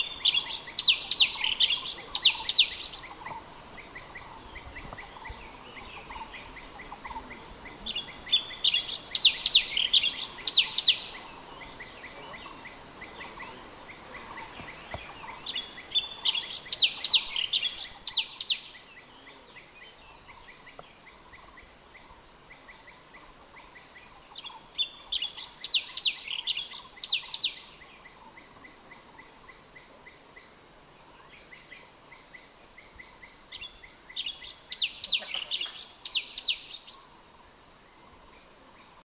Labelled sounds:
Orange-bellied Leafbird (Chloropsis hardwickii)
- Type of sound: song